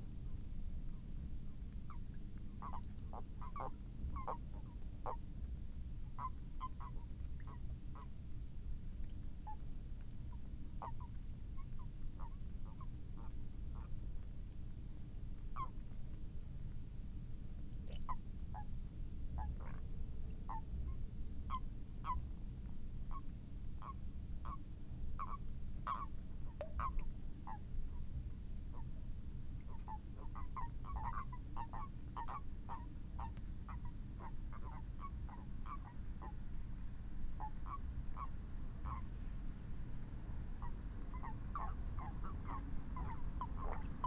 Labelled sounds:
Common Toad (Bufo bufo)
- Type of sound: advertisement call